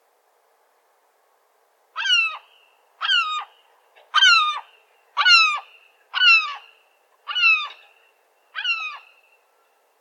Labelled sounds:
European Herring Gull (Larus argentatus)
- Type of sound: call
- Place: Greifswald, Mecklenburg-Vorpommern, Germany
- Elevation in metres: 0
- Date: 2020-11-15 08:00
- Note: Tascam DR-100 MKIII + Sennheiser MK-400; pegel triggered at -24dB; some echo; wav: 48kHz 24bit; mp3: 320 kBps, HP700Hz24dB, NR12dB